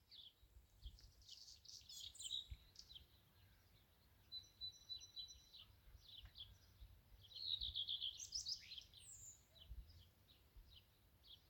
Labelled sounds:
Common Redstart (Phoenicurus phoenicurus)
- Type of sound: aberrant, song
- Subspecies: phoenicurus
- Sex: male
- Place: Seltisberg, Liestal, Basel-Landschaft, Switzerland
- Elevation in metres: 500
- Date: 2020-05-01 10:00
- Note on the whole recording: recorder: Bahar Sezer same bird as XC552256 and XC552257, XC553451, XC553453, XC553454 mixed singer daytime not known